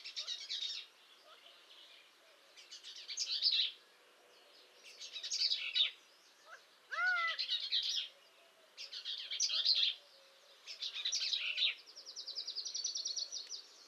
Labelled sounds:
Bell's Vireo (Vireo bellii)
- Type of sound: song